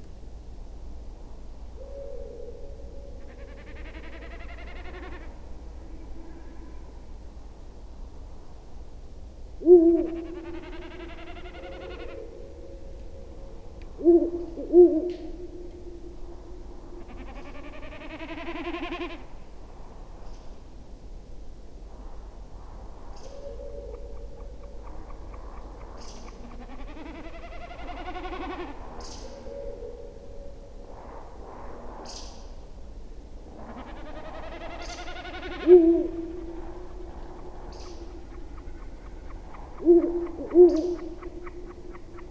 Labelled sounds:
Ural Owl (Strix uralensis)
- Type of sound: song